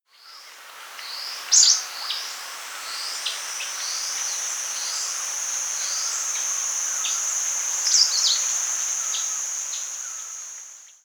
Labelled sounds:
Two-barred Warbler (Phylloscopus plumbeitarsus)
- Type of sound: call
- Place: Phu Chi Dao, Wiang Kaen District, Chiang Rai, Thailand
- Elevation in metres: 1500
- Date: 2022-12-10 14:49